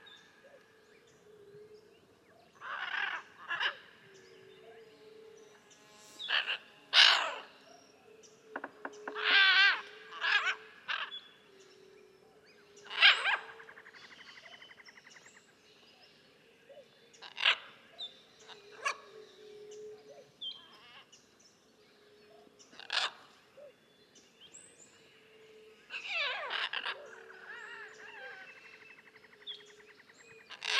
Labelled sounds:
Military Macaw (Ara militaris)
- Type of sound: call